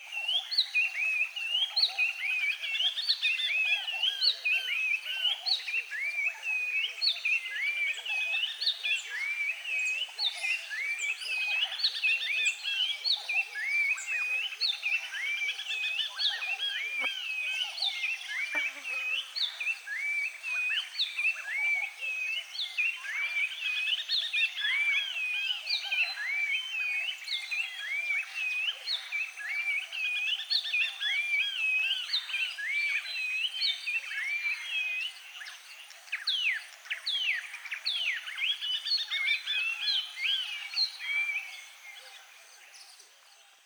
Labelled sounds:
Oriole Warbler (Hypergerus atriceps)
- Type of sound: song
- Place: Wassadou, Tambacounda, Senegal
- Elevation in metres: 10
- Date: 2018-06-16 07:30